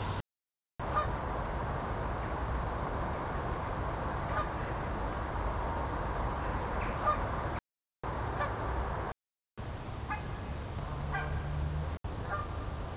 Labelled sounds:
Canada Goose (Branta canadensis)